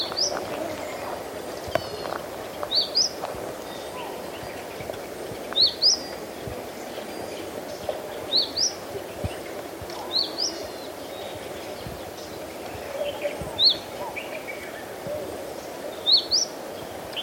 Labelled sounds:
Indian Robin (Copsychus fulicatus)
- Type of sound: song
- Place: Sinhagad valley, Pune, Maharashtra, India
- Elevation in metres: 750
- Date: 2011-01-28 11:25